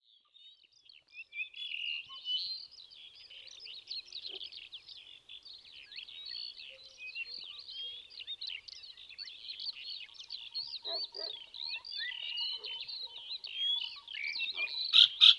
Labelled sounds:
Dupont's Lark (Chersophilus duponti)
- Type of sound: song, wing clapping
- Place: Tierra de Sepúlveda (near Carrascal del Río), Segovia, Castilla y León, Spain
- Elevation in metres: 1000
- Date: 2023-05-18 06:00